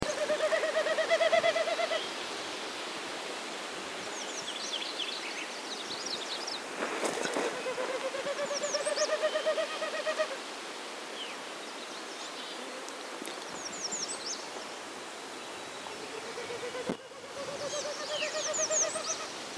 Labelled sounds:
Wilson's Snipe (Gallinago delicata)
- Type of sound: winnowing
- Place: Stony River Road, Lake Co., Minnesota, United States
- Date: 2007-06-11 09:30